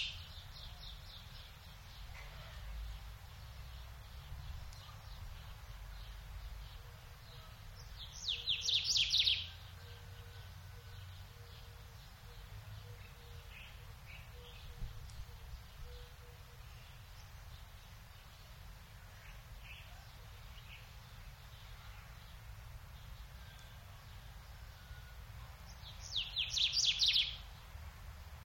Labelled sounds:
House Bunting (Emberiza sahari)
- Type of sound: song